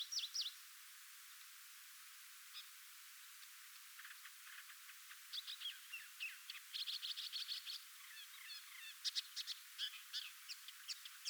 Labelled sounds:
Dusky Warbler (Phylloscopus fuscatus)
- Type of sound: song